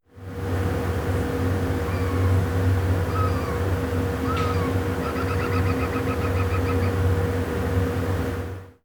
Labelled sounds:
Great Spotted Cuckoo (Clamator glandarius)
- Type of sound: flight call, nocturnal flight call
- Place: Castelnau-le-Lez, Hérault, Occitanie, France
- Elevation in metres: 40
- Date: 2020-04-26 01:00